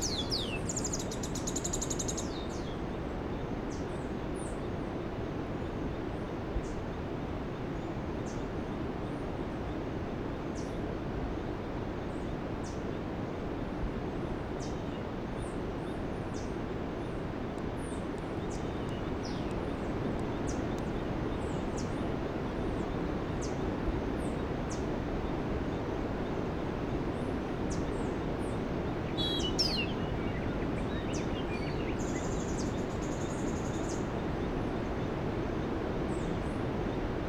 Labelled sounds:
Black-and-white Seedeater (Sporophila luctuosa)
- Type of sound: duet